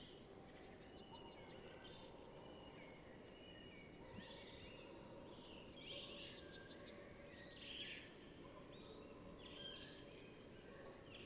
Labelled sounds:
Yellowhammer (Emberiza citrinella)
- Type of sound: song